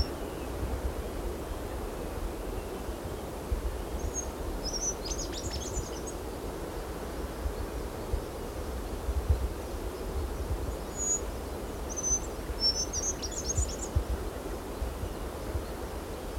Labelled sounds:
Bluish Flowerpiercer (Diglossa caerulescens)